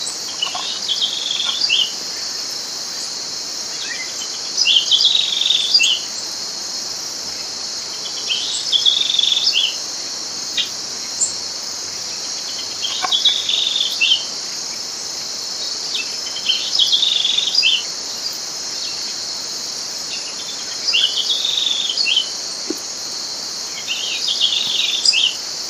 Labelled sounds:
House Wren (Troglodytes aedon)
- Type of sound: song
- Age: adult
- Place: Santa Rita do Novo Destino, Goiás, Chácara Jayrson, Brazil
- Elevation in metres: 500
- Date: 2020-06-21 9:06